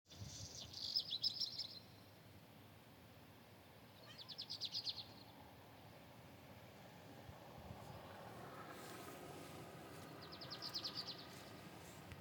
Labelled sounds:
Black Redstart (Phoenicurus ochruros)
- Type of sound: song
- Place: San Giovanni in Fiore, Provincia di Cosenza, Calabria, Italy
- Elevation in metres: 1100
- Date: 2023-10-28 14:40